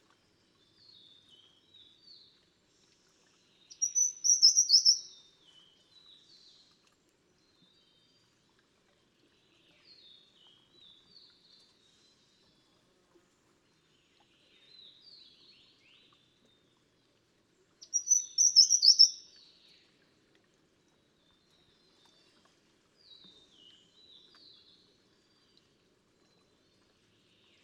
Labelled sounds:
Taiwan Cupwing (Pnoepyga formosana)
- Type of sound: song